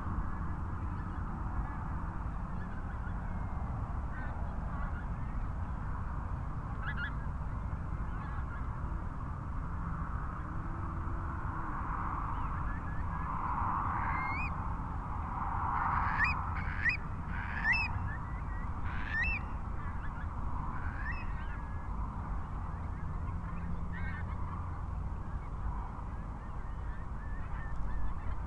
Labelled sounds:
Pink-footed Goose (Anser brachyrhynchus)